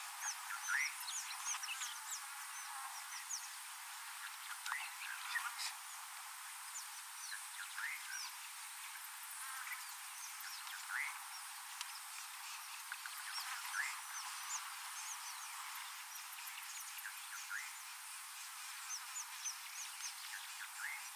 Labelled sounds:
Slate-colored Boubou (Laniarius funebris)
- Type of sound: call
- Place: Babati, Arusha Region, Tanzania
- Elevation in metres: 950
- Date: 2018-06-09 12:00